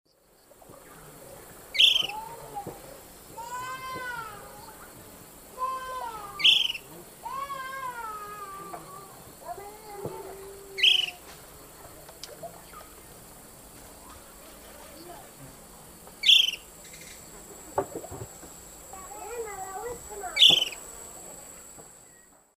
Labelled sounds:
Short-crested Flycatcher (Myiarchus ferox)
- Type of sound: dawn song
- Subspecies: ferox
- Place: Orellana: Laguna Añangu ('Napo Wildlife Center'), s-bank Río Napo, Ecuador
- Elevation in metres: 230
- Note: Moore et al. 2013: Bird Sounds of Ecuador DVD At noon